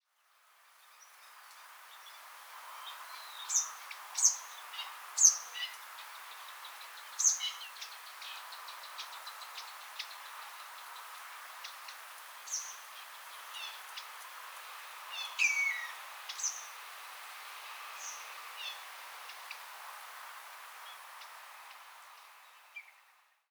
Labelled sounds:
Eastern Yellow Wagtail (Motacilla tschutschensis)
- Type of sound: flight call
- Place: Bang Pakong, Bang Pakong District, Chachoengsao, Thailand
- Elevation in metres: 0
- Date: 2021-12-20 12:30